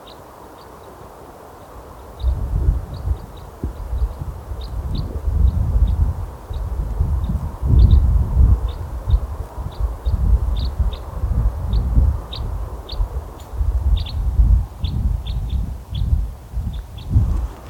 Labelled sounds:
Red Crossbill (Loxia curvirostra)
- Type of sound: flight call
- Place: Promenaden Ljungheden (near Gothenburg), Mölndal Municipality, Västra Götalands län, Sweden
- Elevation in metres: 100
- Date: 2021-10-25 09:00
- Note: flight call N4. 2 birds flying over me. recorded with videomic me and a FP2. 8 db noisereduction with audacity